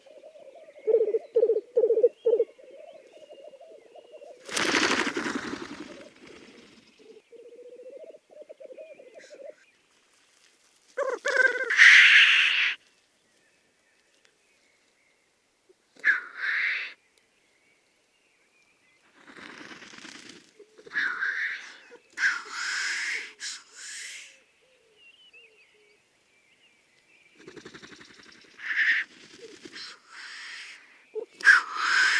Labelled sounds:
Black Grouse (Lyrurus tetrix)